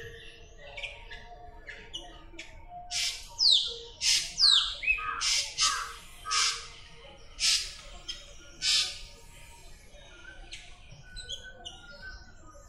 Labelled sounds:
Hair-crested Drongo (Dicrurus hottentottus)
- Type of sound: call